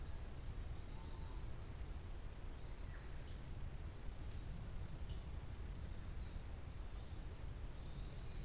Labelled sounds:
Stitchbird (Notiomystis cincta)
- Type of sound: call
- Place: Rotokare Scenic Reserve (near Rawhitiroa), South Taranaki District, Taranaki, New Zealand
- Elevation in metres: 190
- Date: 2017-05-02 15:45